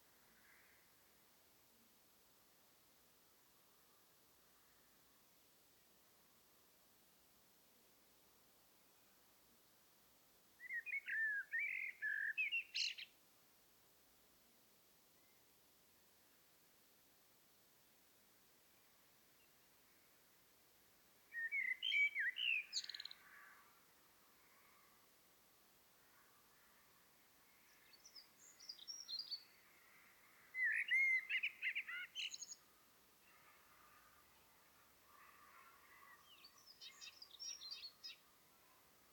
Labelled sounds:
Common Blackbird (Turdus merula)
- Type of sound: song